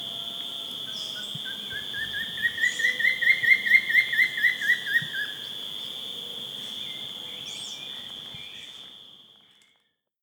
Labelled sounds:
Cocoa Woodcreeper (Xiphorhynchus susurrans)
- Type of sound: song
- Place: Mana Dulce, Cundinamarca, Colombia
- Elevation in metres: 380
- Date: 2020-03-04 16:30